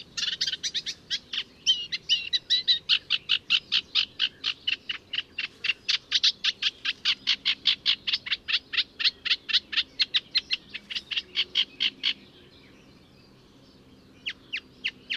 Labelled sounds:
Eurasian Reed Warbler (Acrocephalus scirpaceus)
- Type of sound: song